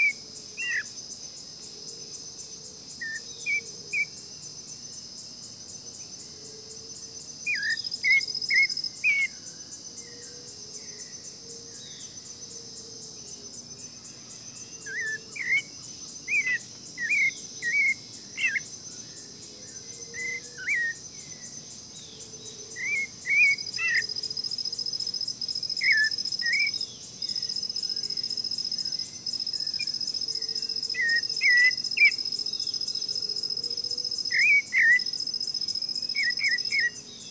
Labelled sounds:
Pale-breasted Thrush (Turdus leucomelas)
- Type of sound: dawn song